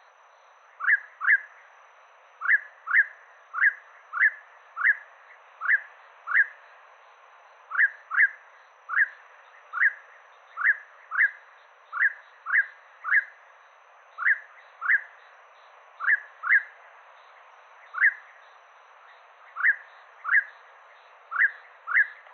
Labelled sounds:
Puerto Rican Nightjar (Antrostomus noctitherus)
- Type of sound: song